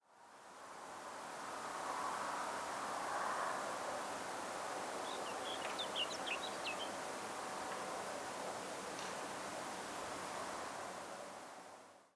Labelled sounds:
Eurasian Blackcap (Sylvia atricapilla)
- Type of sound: flight song, song
- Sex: male
- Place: Hoboken, Antwerpen, Vlaanderen, Belgium
- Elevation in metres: 10
- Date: 2020-04-11 02:30